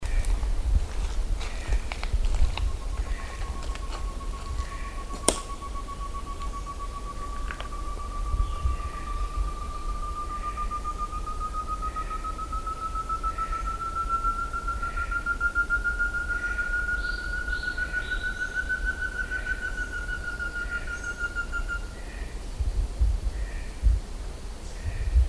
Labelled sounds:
Cryptic Antthrush (Chamaeza meruloides)
- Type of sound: song
- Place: Parque Nacional Itatiaia (Hotel Simon), Rio de Janeiro, Brazil
- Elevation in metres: 1080
- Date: 2004-02-19